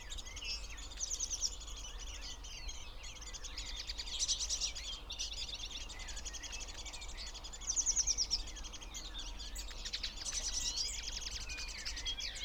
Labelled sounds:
Willow Warbler (Phylloscopus trochilus)
- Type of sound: song